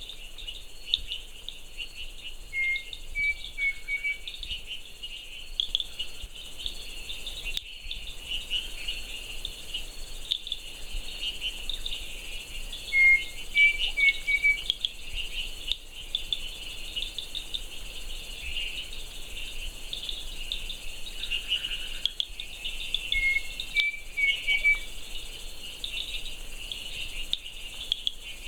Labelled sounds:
Pavonine Cuckoo (Dromococcyx pavoninus)
- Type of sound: song